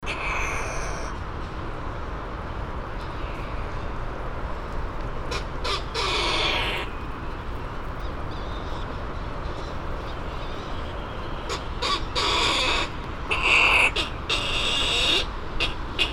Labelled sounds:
Bonin Petrel (Pterodroma hypoleuca)
- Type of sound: call, flight call, song
- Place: Sand Island Midway Atoll, United States
- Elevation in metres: 10
- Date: 2012-03-18 03:05